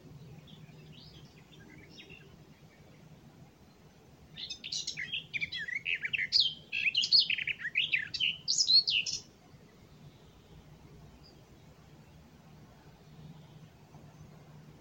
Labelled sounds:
Garden Warbler (Sylvia borin)
- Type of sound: song